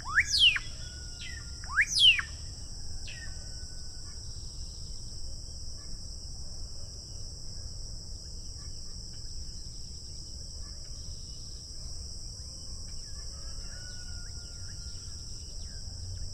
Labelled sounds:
Melodious Blackbird (Dives dives)
- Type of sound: song